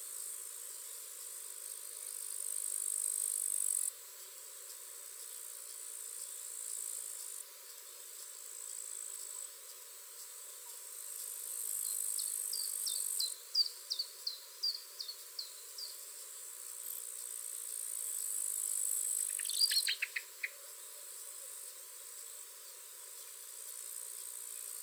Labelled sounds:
Common Chiffchaff (Phylloscopus collybita)
- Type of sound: song